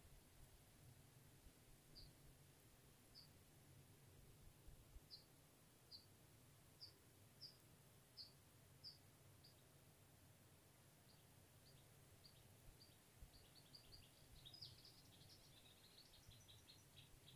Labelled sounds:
Marsh Warbler (Acrocephalus palustris)
- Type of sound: song